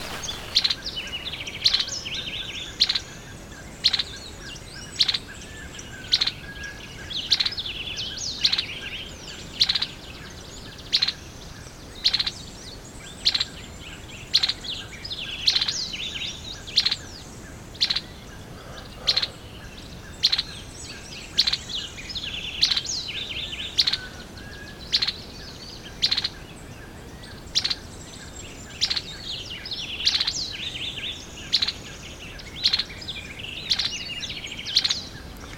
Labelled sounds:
White-throated Tyrannulet (Mecocerculus leucophrys)
- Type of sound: call
- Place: Parque Natural Chicaque, Colombia
- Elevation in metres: 2100
- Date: 2016-04-01 06:30